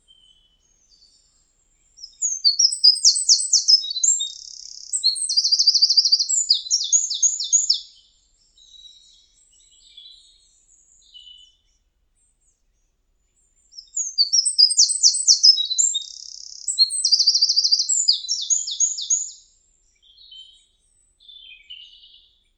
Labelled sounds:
Eurasian Wren (Troglodytes troglodytes)
- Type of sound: song
- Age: adult
- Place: La Brasque (near Plan-d'Aups-Sainte-Baume), Var, Provence-Alpes-Côte d'Azur, France
- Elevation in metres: 750
- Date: 2021-05-30 07:00